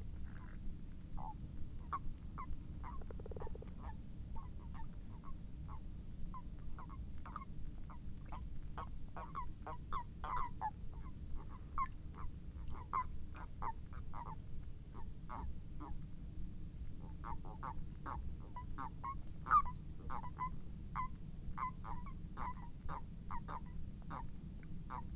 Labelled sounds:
Common Toad (Bufo bufo)
- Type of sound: advertisement call